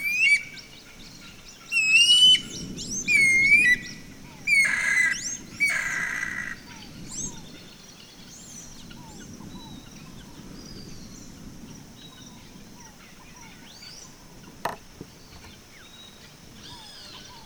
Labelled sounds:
Guira Cuckoo (Guira guira)
- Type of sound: alarme